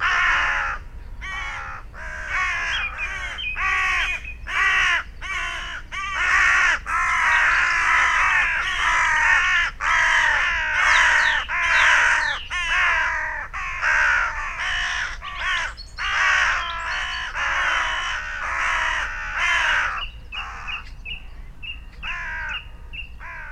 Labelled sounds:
Carrion Crow (Corvus corone)
- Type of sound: flight call